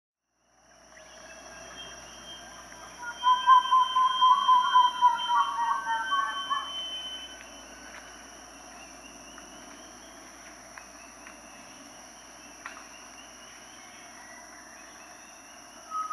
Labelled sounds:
Diard's Trogon (Harpactes diardii)
- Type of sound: song
- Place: Kuala Terenggan area. Taman Negara, Pahang, Malaysia
- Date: 2014-06-03 08:00